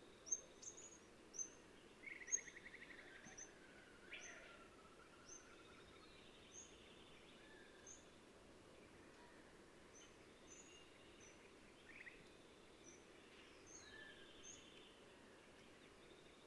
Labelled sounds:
Blue-throated Mountaingem (Lampornis clemenciae)